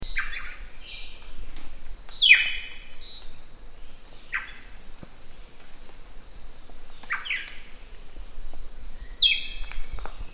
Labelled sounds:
Pearly-eyed Thrasher (Margarops fuscatus)
- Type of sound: song
- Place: Rio Abajo State Forest, Puerto Rico
- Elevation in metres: 340
- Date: 2014-03-04 08:37
- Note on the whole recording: Lengthy cut of bird singing from just beneath canopy, ~30m from recordist. Habitat is humid montane forest with 25-30m high canopy